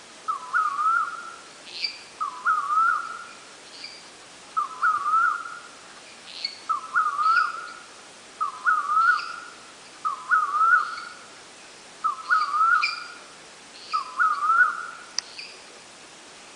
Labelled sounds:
Silky-tailed Nightjar (Antrostomus sericocaudatus)
- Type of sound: song